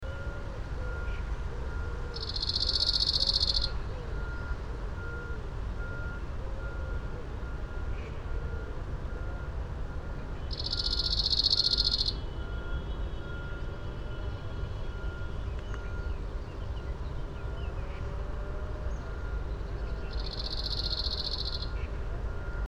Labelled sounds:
Cirl Bunting (Emberiza cirlus)
- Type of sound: song
- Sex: male
- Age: adult
- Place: Rond-Point Langlade (near Toulouse), Haute-Garonne, Occitanie, France
- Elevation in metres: 140
- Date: 2019-05-01 9:00